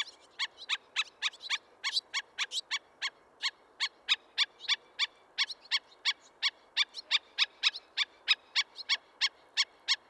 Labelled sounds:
Black-necked Stilt (Himantopus mexicanus)
- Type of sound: alarm call